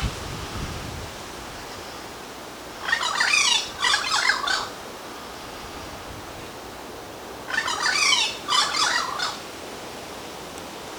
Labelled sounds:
Cuban Crow (Corvus nasicus)
- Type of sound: call